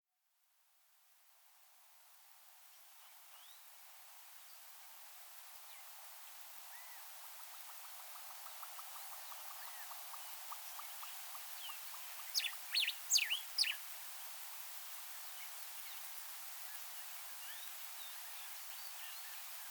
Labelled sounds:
Diuca Finch (Diuca diuca)
- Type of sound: begging call
- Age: adult
- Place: Cerro Manquehue, Chile
- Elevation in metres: 1500
- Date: 2020-09-15 9:00